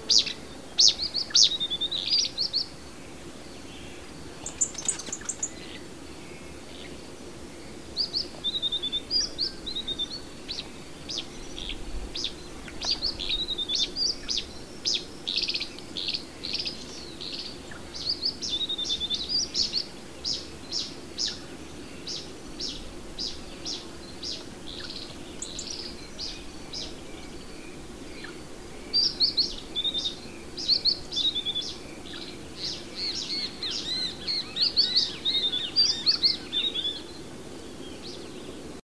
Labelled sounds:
Pale-breasted Spinetail (Synallaxis albescens)
- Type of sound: song